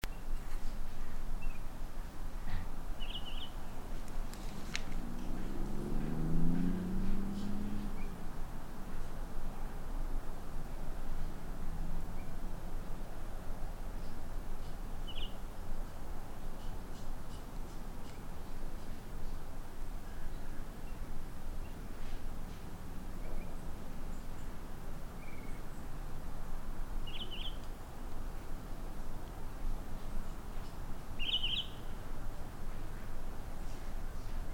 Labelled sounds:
Pine Grosbeak (Pinicola enucleator)
- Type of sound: call
- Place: Jocelyn Hill, Highlands, Vancouver Island, BC, Canada
- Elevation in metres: 350
- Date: 2013-01-19 15:09